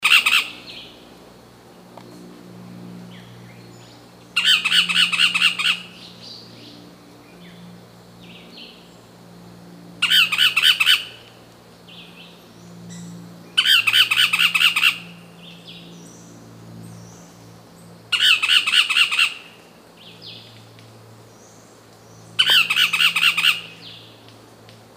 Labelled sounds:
Pernambuco Foliage-gleaner (Automolus lammi)
- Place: Mata do Crasto, Município de Santa Luzia do Itanhy, Sergipe, Brazil
- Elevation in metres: 100
- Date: 2007-09-11 17:34